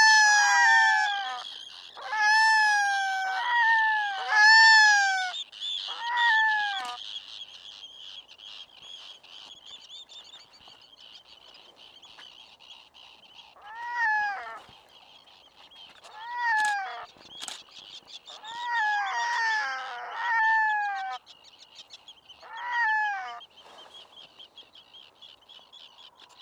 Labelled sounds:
Red-throated Loon (Gavia stellata)
- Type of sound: song